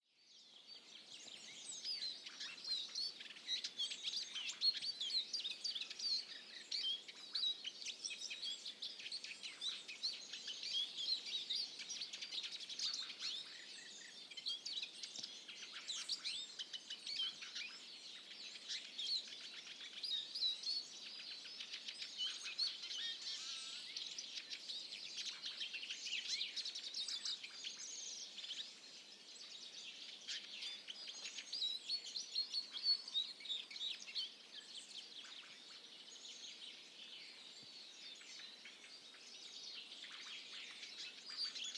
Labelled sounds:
Eurasian Siskin (Spinus spinus)
- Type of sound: imitation, song, subsong
- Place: Gemeinde Dünserberg (near Dünserberg), Feldkirch, Vorarlberg, Austria
- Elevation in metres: 1600
- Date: 2024-03-20 11:00